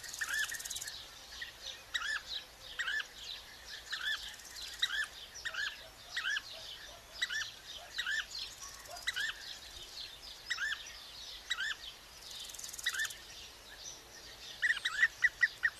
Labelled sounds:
European Bee-eater (Merops apiaster)